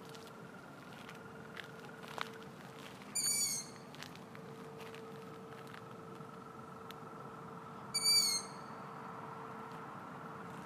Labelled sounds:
Long-eared Owl (Asio otus)
- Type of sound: begging call